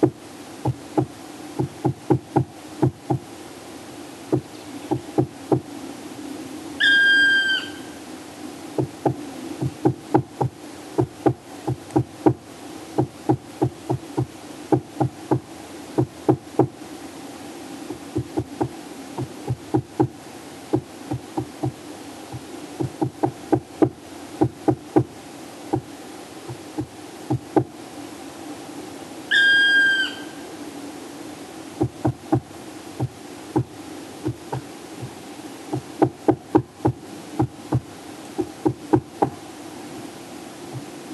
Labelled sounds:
Black Woodpecker (Dryocopus martius)
- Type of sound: drumming